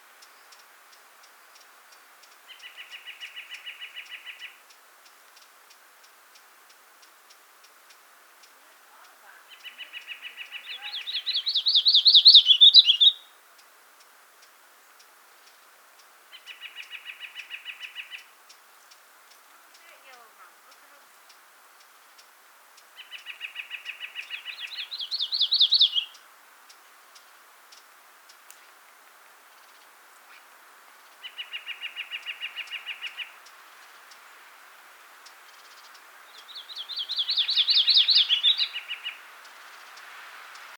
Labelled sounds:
Painted Whitestart (Myioborus pictus)
- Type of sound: song